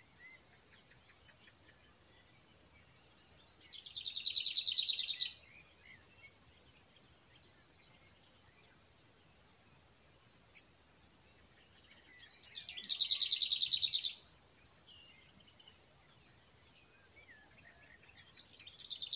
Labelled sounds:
Lesser Whitethroat (Curruca curruca)
- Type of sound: song